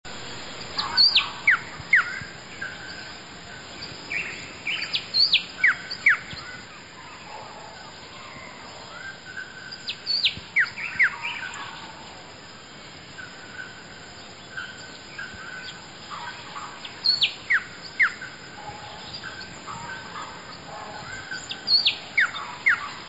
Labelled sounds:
Long-billed Wren (Cantorchilus longirostris)
- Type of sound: song
- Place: Boraceia Biological Station, SP state, Brazil
- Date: 1993-07-08